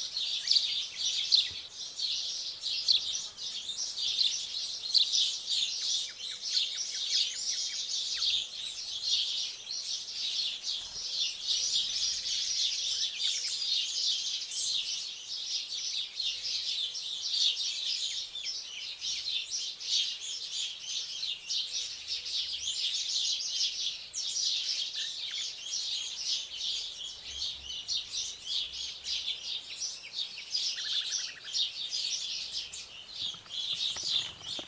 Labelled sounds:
House Sparrow (Passer domesticus)